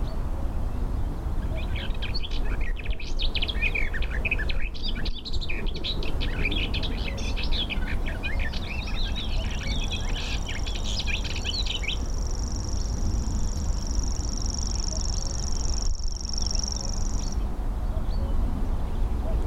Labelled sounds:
Garden Warbler (Sylvia borin)
- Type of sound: song